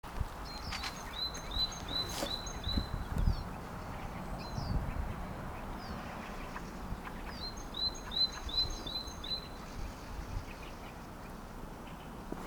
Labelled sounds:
Great Tit (Parus major)
- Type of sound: song
- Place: Noyabrsk, Gorod Noyabr'sk, Yamalo-Nenetskiy, Russian Federation
- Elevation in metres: 100
- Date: 2018-06-03 11:30